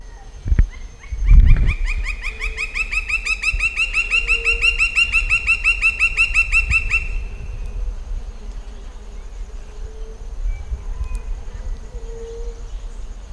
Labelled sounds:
Lineated Woodpecker (Dryocopus lineatus)
- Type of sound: song
- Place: Bocana de Puriscal, San José, Costa Rica
- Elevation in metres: 650
- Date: 2019-04-05 10:00